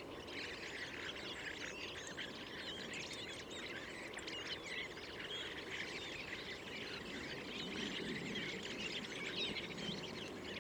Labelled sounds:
Redwing (Turdus iliacus)